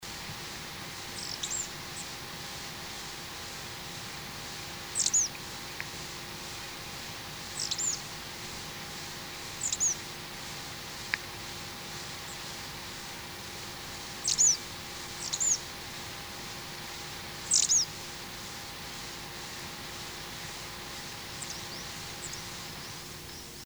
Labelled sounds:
Unstreaked Tit-Tyrant (Uromyias agraphia)
- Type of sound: call
- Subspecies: squamiger
- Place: Huánuco: Carpish Tunnel, Peru
- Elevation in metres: 2760
- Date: 1983-08-09